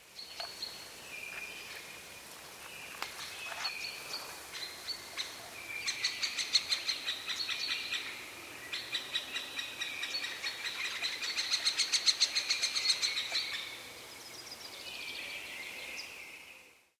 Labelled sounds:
Middle Spotted Woodpecker (Dendrocoptes medius)
- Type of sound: call